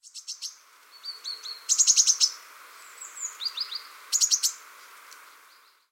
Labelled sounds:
Great Tit (Parus major)
- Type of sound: call
- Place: Hämeenlahti, Jyväskylä, Central Finland, Finland
- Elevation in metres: 80
- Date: 2011-04-05 06:30